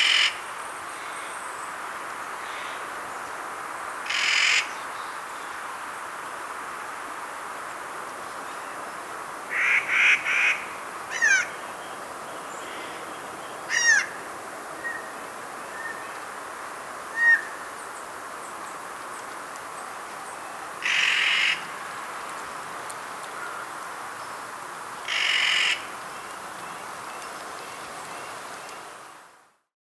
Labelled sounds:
Clark's Nutcracker (Nucifraga columbiana)
- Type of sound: call